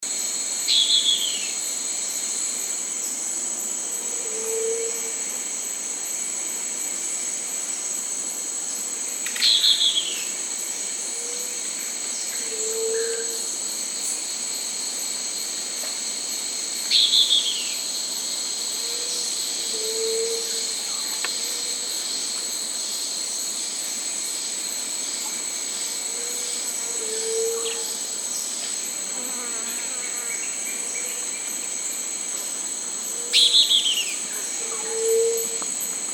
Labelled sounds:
Black-billed Flycatcher (Aphanotriccus audax)
- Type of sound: song
- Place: RNA El Paujil, Serrania de las Quinchas, Santander, Colombia
- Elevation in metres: 200
- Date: 2010-02-26 15:43
- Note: Not seen, but I've heard this species give this vocalization before